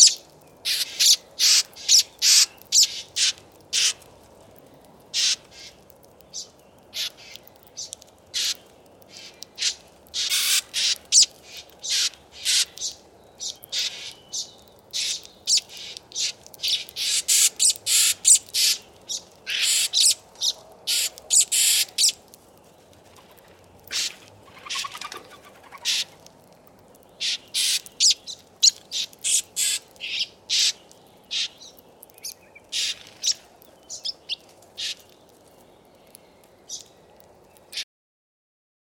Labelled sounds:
Cut-throat Finch (Amadina fasciata)